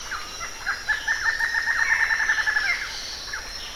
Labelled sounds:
Chestnut-backed Antshrike (Thamnophilus palliatus)
- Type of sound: song
- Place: Rio Cristalino Jungle Lodge, Mato Grosso, Brazil
- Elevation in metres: 200
- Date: 2005-07-22 07:30
- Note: ID certainty 100%. (Archiv. tape 372 side B track 46 seq. B)